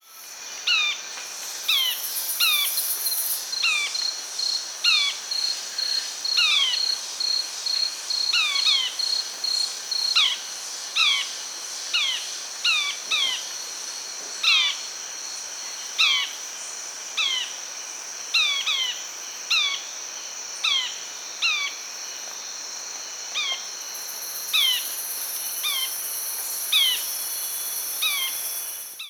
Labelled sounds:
Dusky-chested Flycatcher (Myiozetetes luteiventris)
- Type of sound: call
- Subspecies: luteiventris
- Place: Arutam community, Ecuador
- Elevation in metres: 950
- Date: 2015-02-12 18:30
- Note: Two birds calling at dusk. Sennheiser ME66 + K6 + FEL 3.5 MX + Sony PCM-M10; low-cut filter (1000Hz, 6 dB) and fade in/out with Audacity